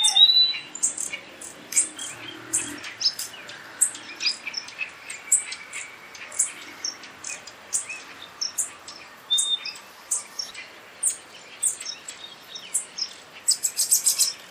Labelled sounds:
Purple-throated Euphonia (Euphonia chlorotica)
- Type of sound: song